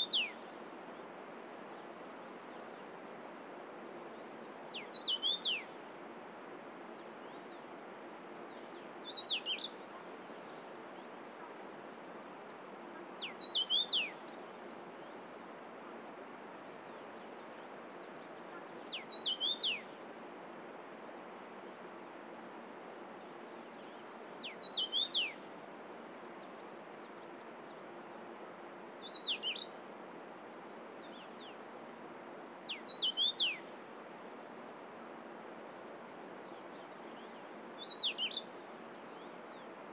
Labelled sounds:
Common Rosefinch (Carpodacus erythrinus)
- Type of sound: song